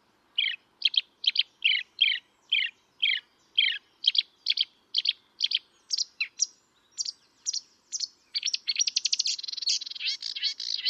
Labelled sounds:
Marsh Warbler (Acrocephalus palustris)
- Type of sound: song